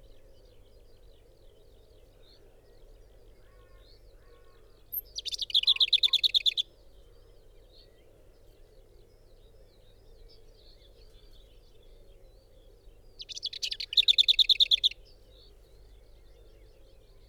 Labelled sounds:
Lesser Whitethroat (Curruca curruca)
- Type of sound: song